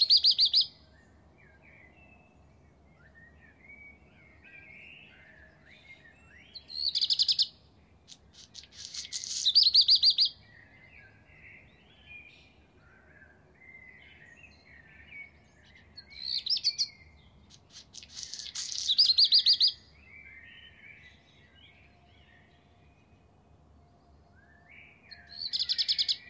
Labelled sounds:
Black Redstart (Phoenicurus ochruros)
- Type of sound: song